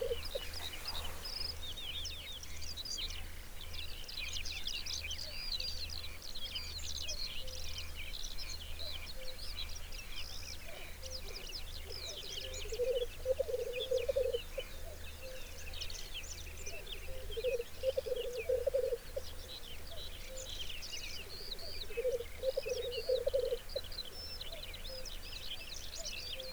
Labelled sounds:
Black Grouse (Lyrurus tetrix)
- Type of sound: song